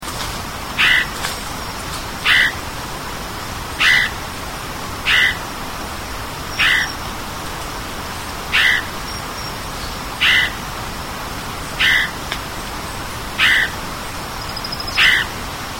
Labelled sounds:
Plain Antvireo (Dysithamnus mentalis)
- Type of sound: call
- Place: Carlos Botelho State Park, Sao Paulo state, Brazil
- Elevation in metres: 200
- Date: 2005-12-08 15:30
- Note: Upslurred calls. A pair foraging along the road